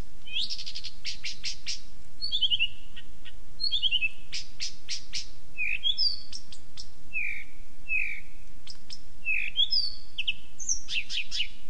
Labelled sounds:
Blyth's Reed Warbler (Acrocephalus dumetorum)
- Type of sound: song